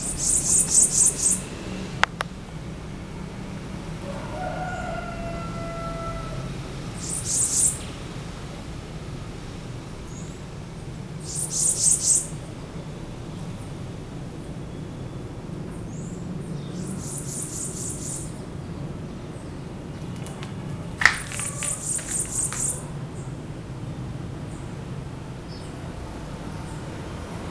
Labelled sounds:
Bananaquit (Coereba flaveola)
- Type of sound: song
- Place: Iquitos, Maynas, Loreto, Peru
- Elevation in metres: 100
- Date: 2019-04-14 06:30